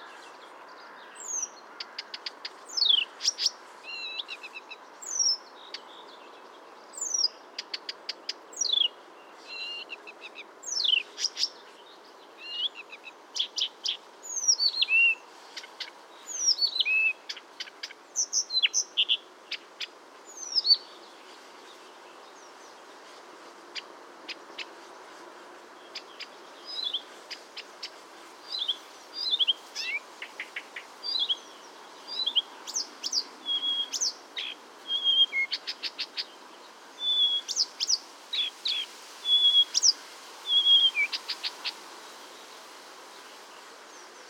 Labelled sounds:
Blyth's Reed Warbler (Acrocephalus dumetorum)